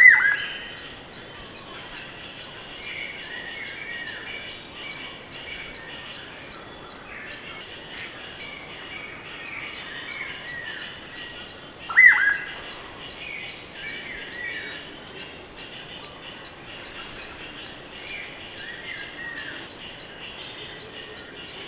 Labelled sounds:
Bar-bellied Pitta (Hydrornis elliotii)
- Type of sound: song